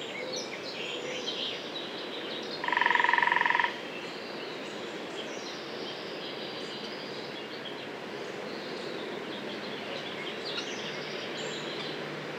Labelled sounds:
Nuttall's Woodpecker (Dryobates nuttallii)
- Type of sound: drumming